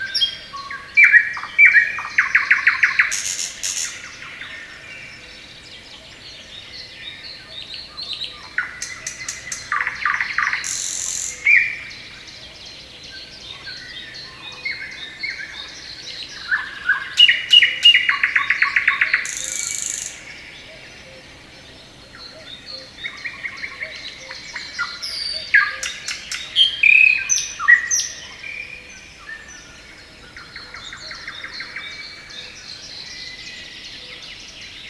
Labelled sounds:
Thrush Nightingale (Luscinia luscinia)
- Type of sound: song